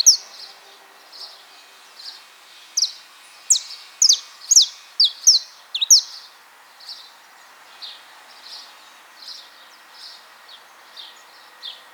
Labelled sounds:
Saffron Finch (Sicalis flaveola)
- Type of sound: song